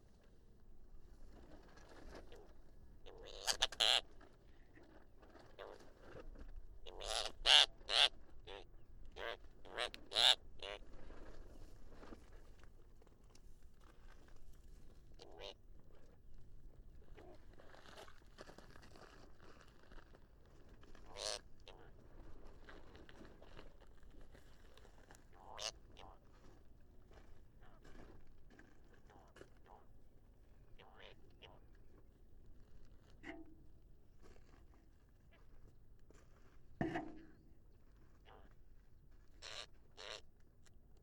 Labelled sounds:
Mangrove Cuckoo (Coccyzus minor)
- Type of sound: alarm call
- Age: adult
- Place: Ahome, Sinaloa, Mexico
- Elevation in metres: 0
- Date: 2020-06-23 10:00
- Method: field recording, in the hand